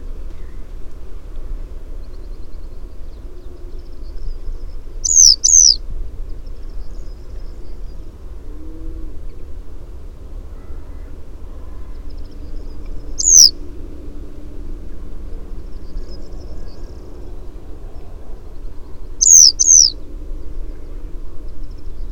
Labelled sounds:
Western Yellow Wagtail (Motacilla flava)
- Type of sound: call